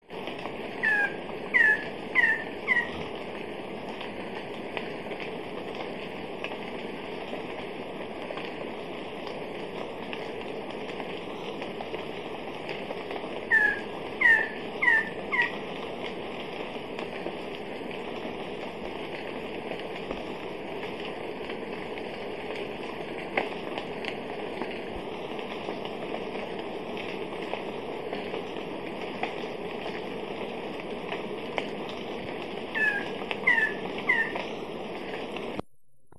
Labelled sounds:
Uniform Antshrike (Thamnophilus unicolor)
- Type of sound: song
- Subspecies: unicolor
- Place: Santa Lucia, Ecuador
- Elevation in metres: 1950
- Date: 2013-01-23 10:30